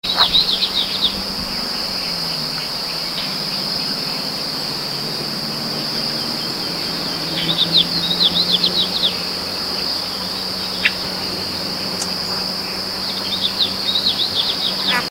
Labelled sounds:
Black-capped Woodland Warbler (Phylloscopus herberti)
- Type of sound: song
- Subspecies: camerunensis
- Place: Kilum Ijim Protected Area, Lake Oku, Cameroon
- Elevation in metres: 2300
- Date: 2012-04-04